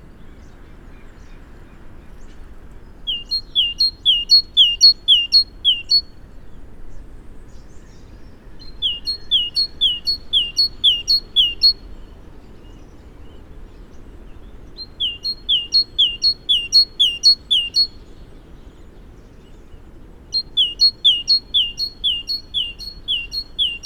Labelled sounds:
Great Tit (Parus major)
- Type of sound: song